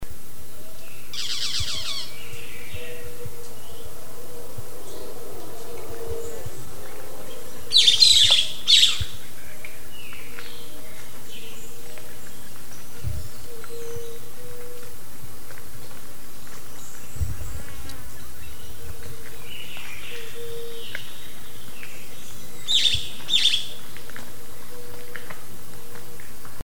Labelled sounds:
Boat-billed Flycatcher (Megarynchus pitangua)
- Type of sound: daytime call, interaction vocalization
- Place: Reserva Ecologica Manglares-Churute, Guayas, Ecuador
- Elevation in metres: 15
- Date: 2004-01-29 09:25
- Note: Natural vocalizations from from second growth